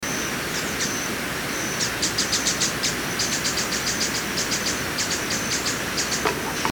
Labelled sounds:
Saw-billed Hermit (Ramphodon naevius)
- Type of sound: song
- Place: Guarau, Peruibe, Sao Paulo, Brazil
- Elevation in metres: 15
- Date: 2007-09-22 4:00